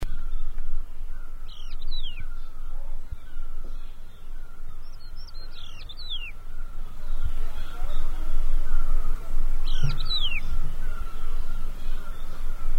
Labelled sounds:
Bhutan Laughingthrush (Trochalopteron imbricatum)
- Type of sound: song
- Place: Bombdila Pass, Arunachal Pradesh, India
- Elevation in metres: 2300
- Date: 2011-04-13 10:50